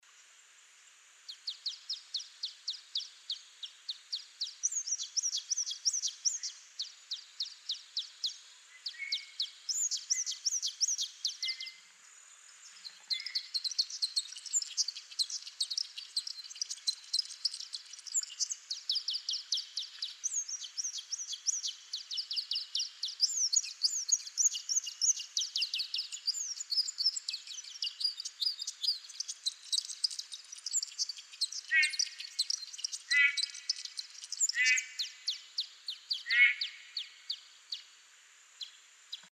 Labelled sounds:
Wine-throated Hummingbird (Selasphorus ellioti)
- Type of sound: call, song
- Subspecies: ellioti
- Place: Campamento El Triunfo, Chiapas, Mexico
- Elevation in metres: 1900
- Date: 2015-03-23 08:57
- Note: cont. on saplings in naturally-disturbed area along a stream in cloud forest; interval shortened at 0:11 by 5 seconds; 4th recording of this individual